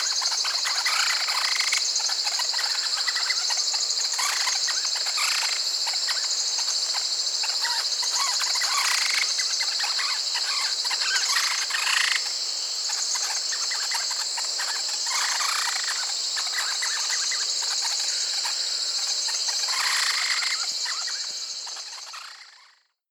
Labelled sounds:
Sooty Antbird (Percnostola fortis)
- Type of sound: call